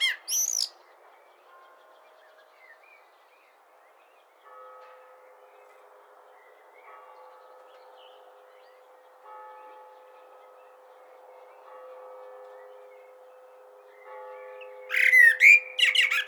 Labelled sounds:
Common Blackbird (Turdus merula)